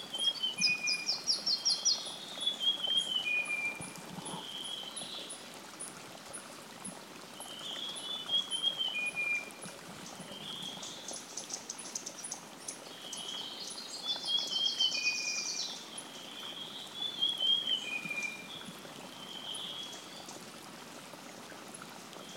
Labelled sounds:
Russet-crowned Warbler (Myiothlypis coronata)
- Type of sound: song